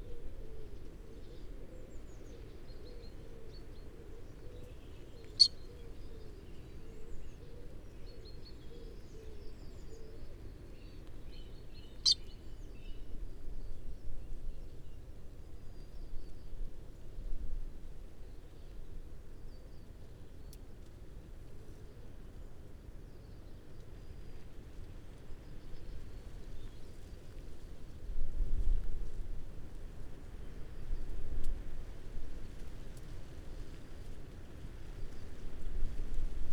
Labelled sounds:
Common Pheasant (Phasianus colchicus)